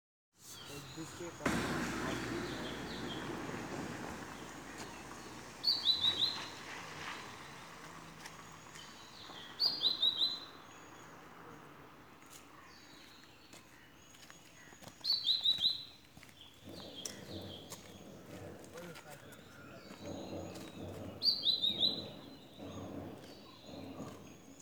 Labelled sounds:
Grey-headed Canary-flycatcher (Culicicapa ceylonensis)
- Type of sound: song
- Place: Kodaikanal, Dindigul, Tamil Nadu, India
- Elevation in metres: 2100
- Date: 2018-05-10 07:00